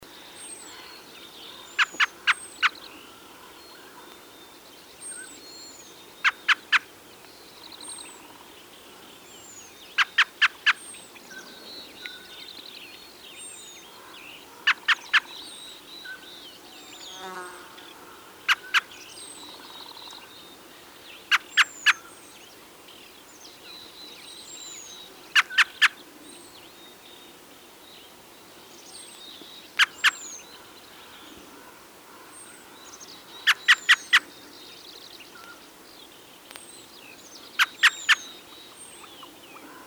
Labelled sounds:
American Robin (Turdus migratorius)
- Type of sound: call
- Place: Antelope Valley, Sierra County, California, United States
- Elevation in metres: 1500
- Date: 2000-06-13 08:03
- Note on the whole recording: single bird perched on top of 7m conifer on hillside with scattered trees